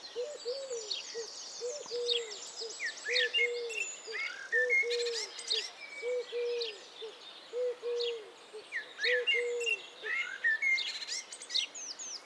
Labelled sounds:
Eurasian Collared Dove (Streptopelia decaocto)
- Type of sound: song
- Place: Théville, Manche, Normandie, France
- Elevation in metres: 70
- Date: 2020-04-06 17:30